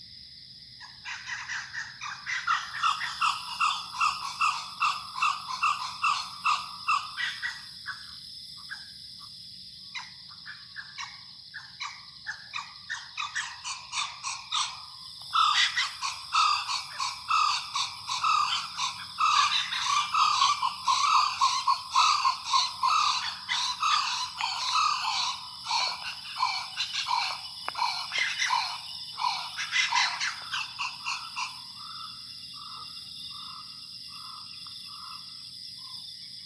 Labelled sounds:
Blue-winged Kookaburra (Dacelo leachii)
- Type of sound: dawn song, duet
- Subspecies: leachii
- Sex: female, male
- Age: adult
- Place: Muirhead, City of Darwin, Northern Territory, Australia
- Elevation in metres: 20
- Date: 2023-04-07 06:21
- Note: territorial calls